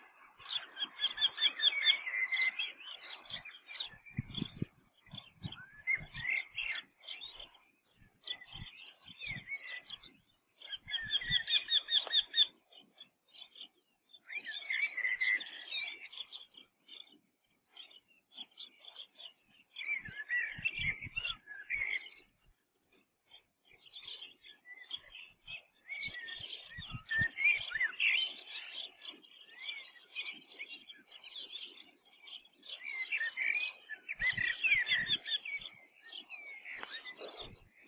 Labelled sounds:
Eurasian Wryneck (Jynx torquilla)
- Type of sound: song
- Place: Laconnex, Genève, Geneva, Switzerland
- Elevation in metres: 440
- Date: 2014-06-21 20:30